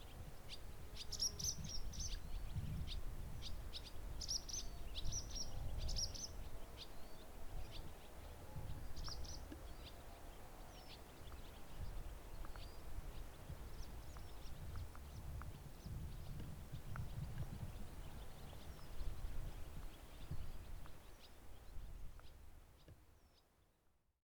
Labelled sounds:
Barn Swallow (Hirundo rustica)